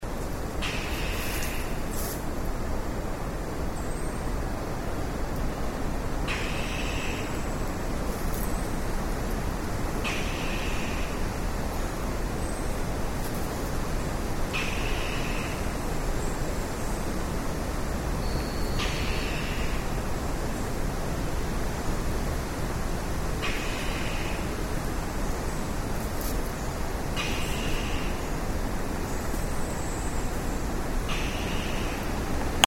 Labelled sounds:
Purple-winged Roller (Coracias temminckii)
- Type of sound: call
- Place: Sulawesi: Tangkoko hills, Indonesia
- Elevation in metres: 50
- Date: 2011-08-26 08:10